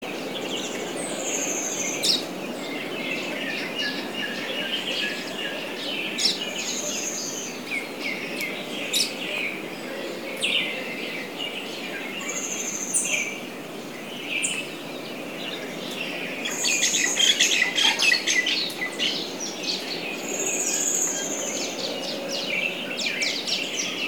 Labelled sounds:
Mauritius Grey White-eye (Zosterops mauritianus)
- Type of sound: call, flight call
- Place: Curepipe, Plaines Wilhems, Mauritius
- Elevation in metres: 600
- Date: 2014-12-09 08:30